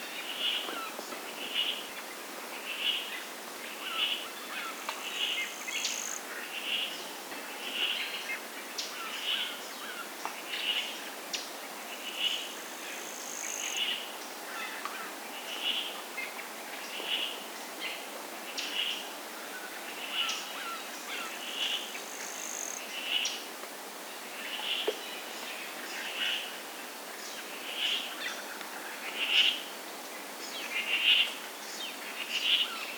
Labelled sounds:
Dark Batis (Batis crypta)
- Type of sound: song
- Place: Suni camp, Chita Forest, southern Udzungwa Scarp, Tanzania
- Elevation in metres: 1502
- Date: 2019-07-08 17:51